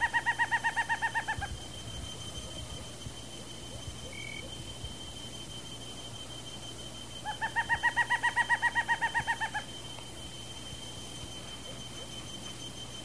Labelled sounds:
Koepcke's Screech Owl (Megascops koepckeae)
- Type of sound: song